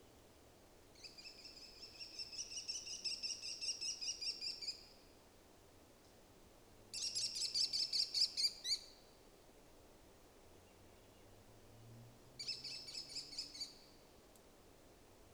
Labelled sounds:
American Kestrel (Falco sparverius)
- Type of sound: call
- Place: Whitehorse, Yukon, Canada
- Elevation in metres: 850
- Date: 2021-05-25 06:00